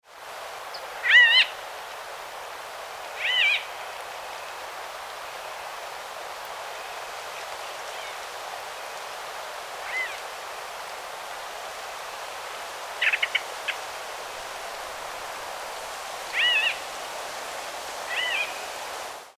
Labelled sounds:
White-fronted Bee-eater (Merops bullockoides)
- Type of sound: call
- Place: Kasanka National Park, Zambia
- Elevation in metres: 1200
- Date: 2020-06-21
- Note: both in flight and perched